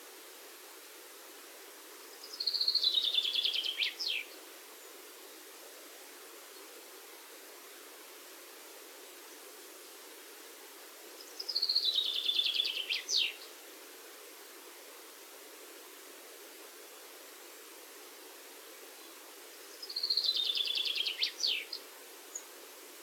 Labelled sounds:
Common Chaffinch (Fringilla coelebs)
- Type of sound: song